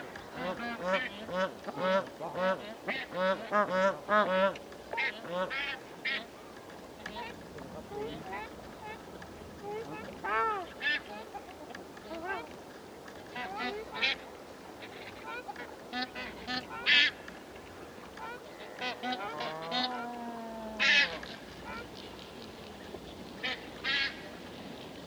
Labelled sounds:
Bar-headed Goose (Anser indicus)
- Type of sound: nocturnal flight call
- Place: Ögiy, Ulziit, Arkhangai, Mongolia
- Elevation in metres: 1300
- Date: 2022-09-09 06:00